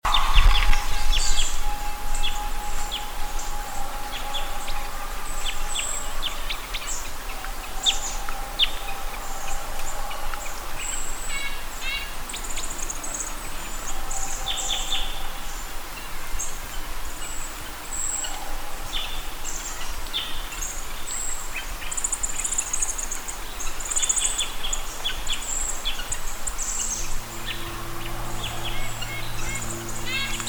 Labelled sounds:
Red Crossbill (Loxia curvirostra)
- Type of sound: call
- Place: Rocky Point Bird Observatory, Metchosin, Vancouver Island, BC, Canada
- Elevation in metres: 5
- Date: 2012-09-03 06:55
- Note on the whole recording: A rather unusual type 3 (as per Matt Young's thoughts) along with at least 1 Type 4 individual, in Douglas-firs. Recorded on a Marantz PMD661 recorder using a Sennheiser ME66 microphone